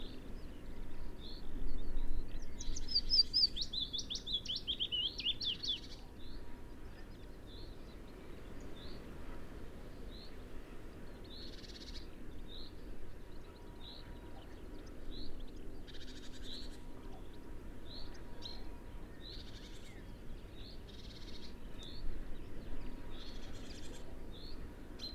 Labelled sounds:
Willow Warbler (Phylloscopus trochilus)
- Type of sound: song
- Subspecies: trochilus
- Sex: male
- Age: adult
- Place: Ryedale District (near Helperthorpe), North Yorkshire, England, United Kingdom
- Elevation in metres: 80
- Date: 2020-04-20 06:03